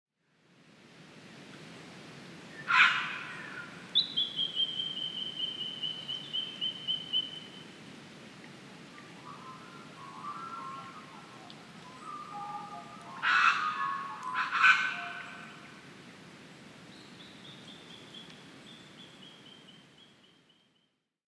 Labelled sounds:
Red Wattlebird (Anthochaera carunculata)
- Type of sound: call
- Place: Enfield State Forest, New South Wales, Australia
- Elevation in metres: 1100
- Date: 2020-06-25 09:00